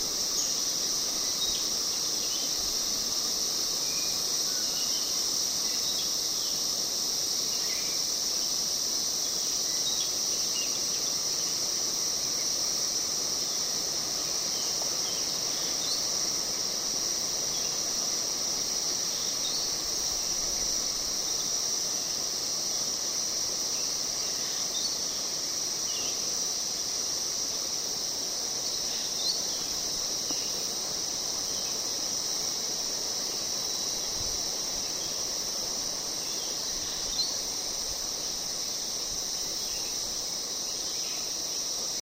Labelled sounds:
Rennell Starling (Aplonis insularis)